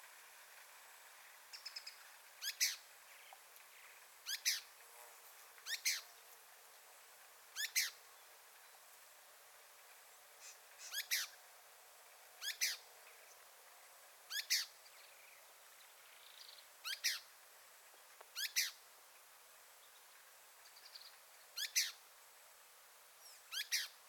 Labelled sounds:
Pale-breasted Spinetail (Synallaxis albescens)
- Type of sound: song
- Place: left bank of Rio Uraricuera, just east of BR-174, Roraima, Brazil
- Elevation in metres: 80
- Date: 2013-02-05 07:44
- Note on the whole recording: Distance to mic. 3m. Natural song given 2m up in low tree in dry seasonally flooded savannah